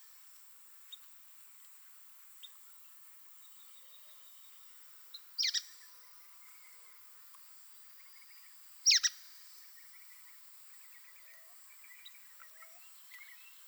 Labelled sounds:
Brown-headed Nuthatch (Sitta pusilla)